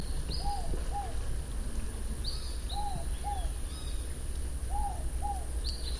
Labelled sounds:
Inca Dove (Columbina inca)
- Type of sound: song
- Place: Rancho Isla, Papantla, Veracruz, Mexico
- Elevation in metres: 180
- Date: 2017-01-21 14:30